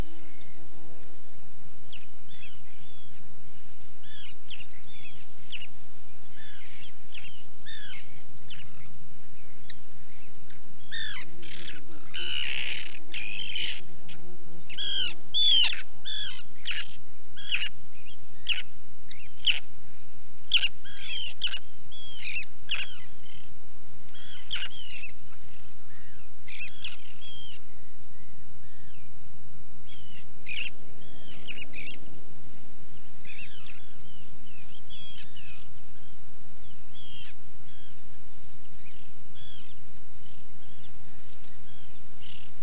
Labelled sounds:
Common Tern (Sterna hirundo)
- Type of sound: flight call
- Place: Carne, Wexford, County Wexford, Ireland
- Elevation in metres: 0
- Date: 2022-07-21 07:30